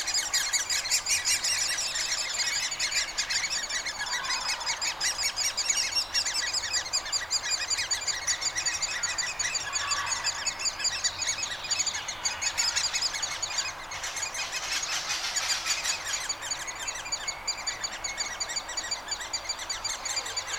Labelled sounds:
Great Spotted Woodpecker (Dendrocopos major)
- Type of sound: begging call